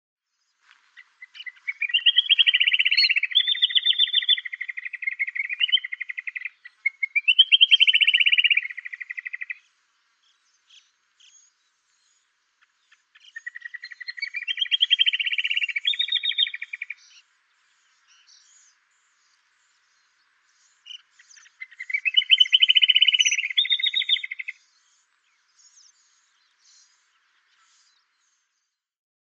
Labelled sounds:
Banded Parisoma (Curruca boehmi)